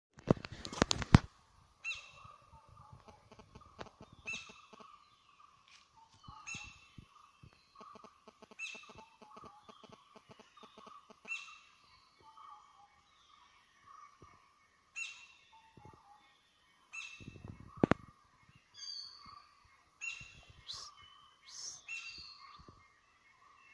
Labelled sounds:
White-bellied Woodpecker (Dryocopus javensis)
- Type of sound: call
- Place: Idukki, Kerala, India
- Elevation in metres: 900
- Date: 2018-01-07 09:00